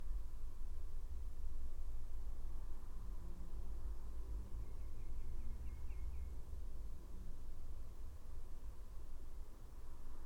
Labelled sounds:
Common Greenshank (Tringa nebularia)
- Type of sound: nocturnal flight call
- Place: Great Britain, North Yorkshire, England, United Kingdom
- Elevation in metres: 30
- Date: 2020-05-17 23:00